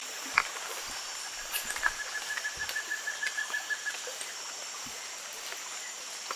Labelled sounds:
Guianan Trogon (Trogon violaceus)
- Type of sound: song
- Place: Regina, Rivière de la Manaré, French Guiana
- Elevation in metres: 50
- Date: 2019-04-19 08:30